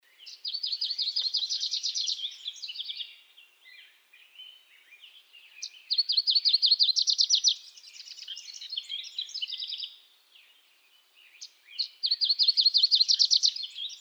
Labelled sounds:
Grace's Warbler (Setophaga graciae)
- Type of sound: call, dawn song
- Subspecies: graciae
- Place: South Fork Cave Creek Canyon, Chiricahua Mountains, Cochise County, Arizona, United States
- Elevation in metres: 1600
- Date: 2016-06-01 05:02
- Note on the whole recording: in much of the middle of the recording each song was preceded by a couple of call notes; singing from the crown of a pine